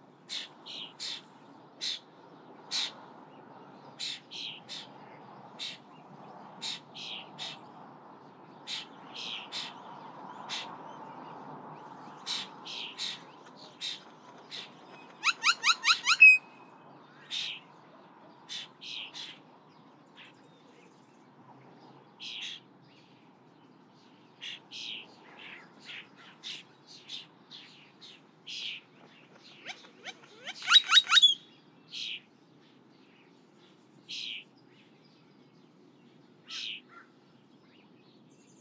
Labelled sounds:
Great-tailed Grackle (Quiscalus mexicanus)
- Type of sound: song